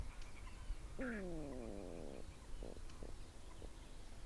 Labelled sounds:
Water Rail (Rallus aquaticus)
- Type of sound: alarm call
- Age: adult
- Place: Port-le-Grand, Somme, Hauts-de-France, France
- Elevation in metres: 0
- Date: 2020-04-08 21:41